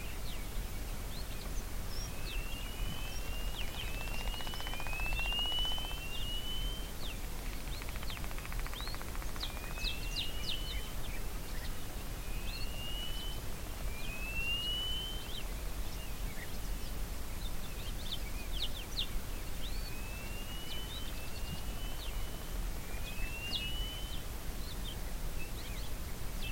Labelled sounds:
Eastern Clapper Lark (Mirafra fasciolata)
- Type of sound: call